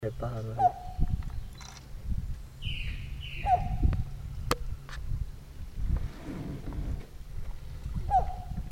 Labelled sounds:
Sungrebe (Heliornis fulica)
- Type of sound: call
- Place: RVS Cuero & Salado, Atlántida, Honduras
- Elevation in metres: 10
- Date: 2015-06-25 09:30